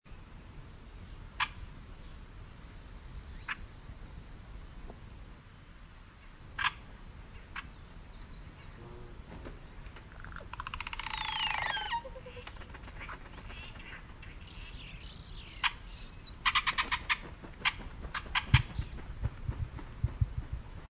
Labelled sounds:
Crested Oropendola (Psarocolius decumanus)
- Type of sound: song
- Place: Guaraúnos, Benítez, Sucre (Klaus Muller´s farm), Venezuela
- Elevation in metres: 20
- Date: 2004-02-19 17:00